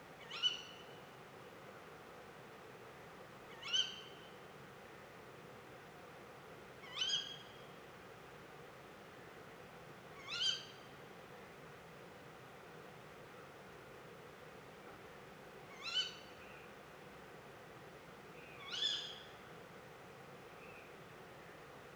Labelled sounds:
Tawny Owl (Strix aluco)
- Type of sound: call